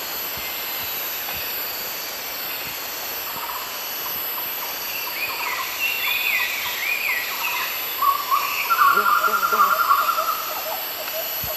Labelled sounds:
Chestnut-rumped Babbler (Stachyris maculata)
- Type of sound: song